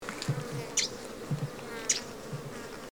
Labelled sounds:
Plain Leaf Warbler (Phylloscopus neglectus)
- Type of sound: call
- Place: Al Batinah South Governorate, Oman
- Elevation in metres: 900
- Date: 2018-11-11 07:00